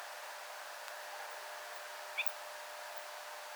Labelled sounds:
Black-winged Stilt (Himantopus himantopus)
- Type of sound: flight call, nocturnal flight call
- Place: Aljarafe (near Sanlúcar la Mayor), Sevilla, Andalucía, Spain
- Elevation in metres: 140
- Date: 2023-03-29 00:00
- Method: in the hand